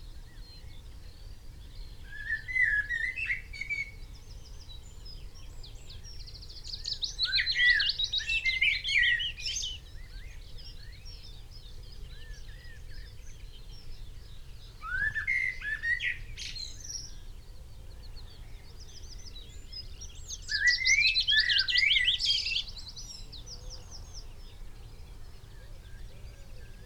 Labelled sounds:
Common Blackbird (Turdus merula)